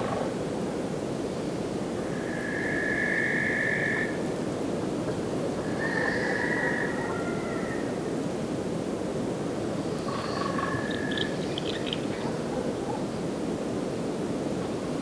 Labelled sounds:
Western Barn Owl (Tyto alba)